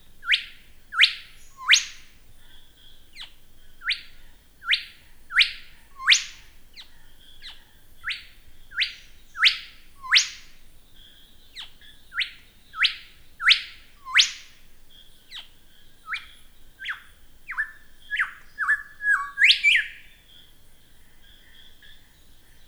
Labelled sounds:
Oriole Whistler (Pachycephala orioloides)
- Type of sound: song